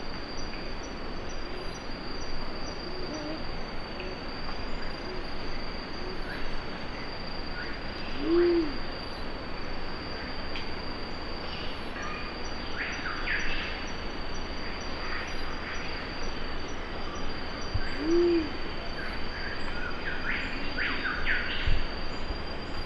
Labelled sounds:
Superb Fruit Dove (Ptilinopus superbus)
- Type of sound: song